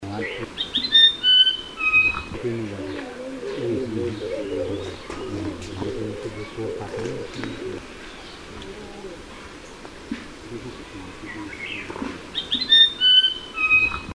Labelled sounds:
Black-winged Cuckooshrike (Lalage melaschistos)
- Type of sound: song
- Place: pangot, India
- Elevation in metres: 2000
- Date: 2012-05-22